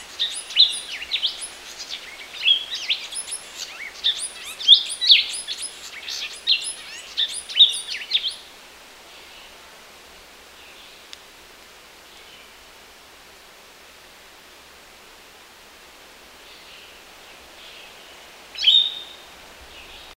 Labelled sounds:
Blue-headed Vireo (Vireo solitarius)
- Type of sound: song